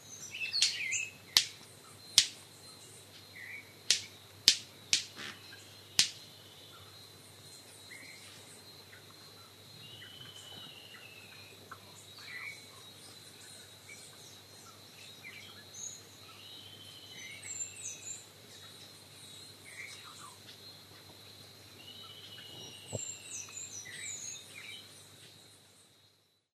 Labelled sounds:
White-collared Manakin (Manacus candei)
- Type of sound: dry rattle